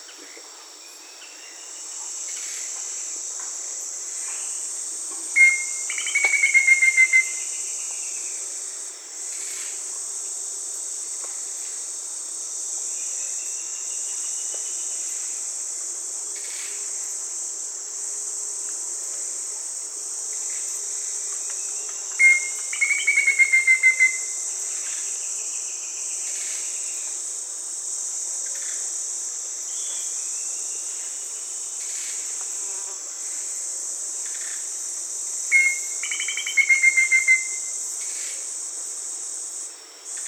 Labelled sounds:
Black-faced Antthrush (Formicarius analis)
- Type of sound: song